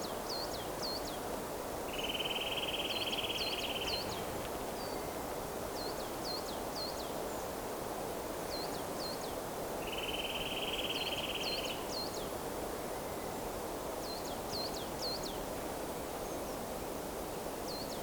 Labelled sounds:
Eurasian Nuthatch (Sitta europaea)
- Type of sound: song